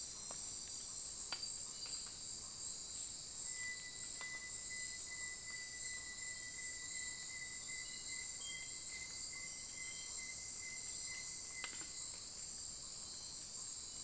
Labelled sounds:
Rusty Tinamou (Crypturellus brevirostris)
- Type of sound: song
- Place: Forêt basse Paul Isnard, Saint-Laurent-du-Maroni, French Guiana
- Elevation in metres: 130
- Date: 2020-10-29 23:00